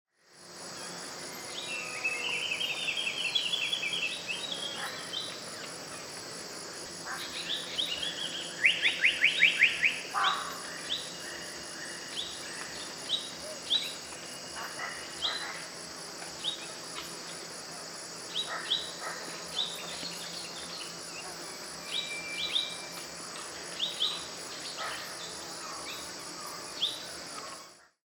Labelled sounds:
Black-browed Triller (Lalage atrovirens)
- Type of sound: call, song
- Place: Saporkren, Waigeo Selatan, Kabupaten Raja Ampat, Papua Barat, Indonesia
- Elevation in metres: 200
- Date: 2019-08-26 16:00